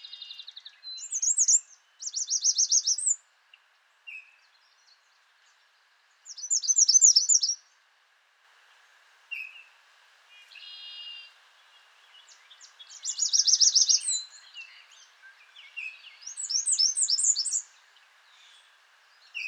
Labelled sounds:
American Redstart (Setophaga ruticilla)
- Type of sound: subsong